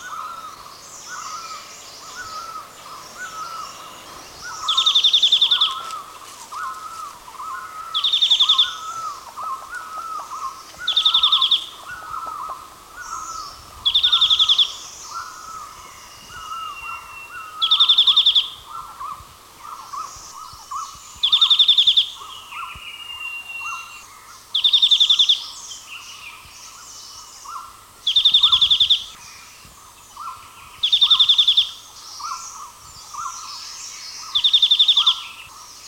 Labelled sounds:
Chestnut-vented Nuthatch (Sitta nagaensis)
- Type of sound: song